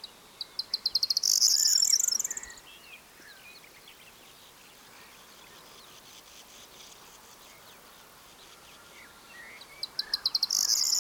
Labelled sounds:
Corn Bunting (Emberiza calandra)
- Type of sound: song